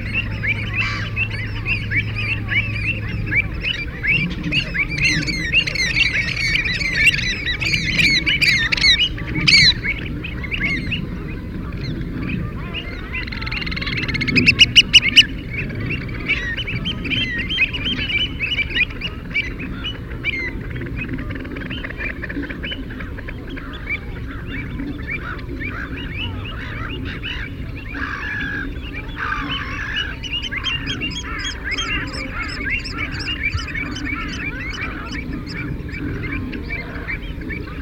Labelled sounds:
Pied Avocet (Recurvirostra avosetta)